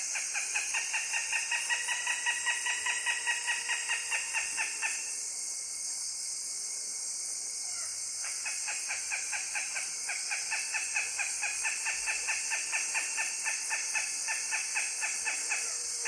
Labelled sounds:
Invisible Rail (Habroptila wallacii)
- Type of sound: alarm call